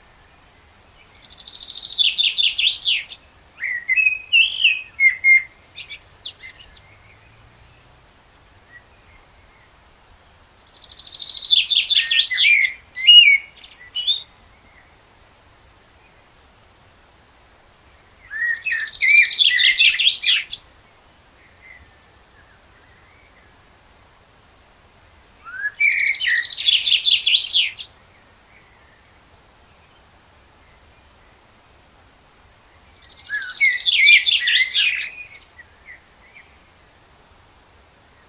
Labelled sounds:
Common Blackbird (Turdus merula)
- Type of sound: song